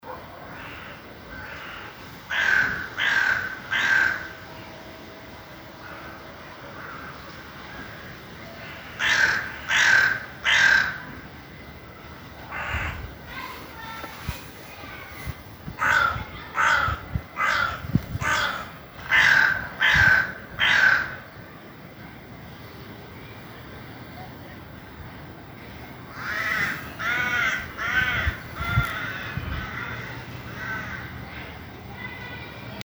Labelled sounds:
Hooded Crow (Corvus cornix)
- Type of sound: song
- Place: Sheyakhah Oula, Aswan 1, Aswan Governorate, Egypt
- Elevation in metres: 90
- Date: 2022-01-20 07:30